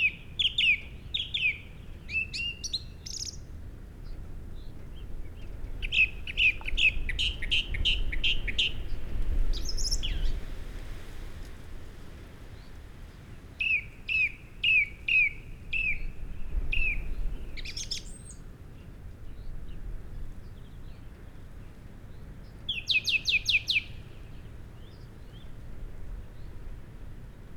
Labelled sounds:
Song Thrush (Turdus philomelos)
- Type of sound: song